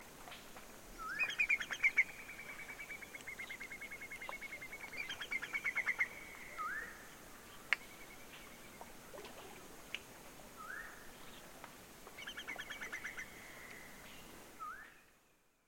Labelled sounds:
Eurasian Whimbrel (Numenius phaeopus)
- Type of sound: flight call
- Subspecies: phaeopus
- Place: Matek Mavie, Estuaire, Gabon
- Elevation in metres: 10
- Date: 2019-09-01 12:30